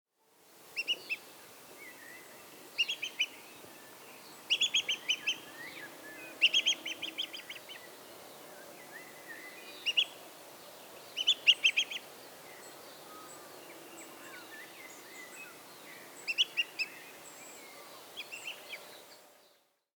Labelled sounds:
Booted Eagle (Hieraaetus pennatus)
- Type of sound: flight call
- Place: Darkesh, Maneh Va Samalqan, North Khorasan Province, Iran
- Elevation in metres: 1400
- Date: 2022-04-30 16:30